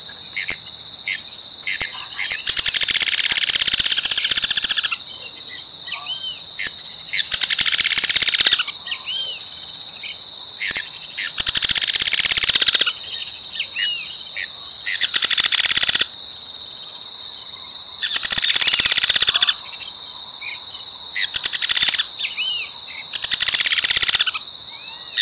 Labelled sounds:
Yellow-chinned Spinetail (Certhiaxis cinnamomeus)
- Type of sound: alarm call, song
- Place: Setor Samambaia, mata seca, perto da UFG-Agronomia, Goiânia-Goiás, Brazil
- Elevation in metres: 750
- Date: 2019-06-18 8:59